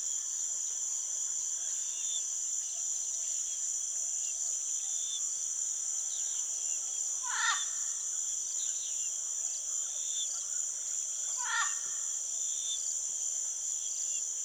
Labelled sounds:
Yellow-headed Amazon (Amazona oratrix)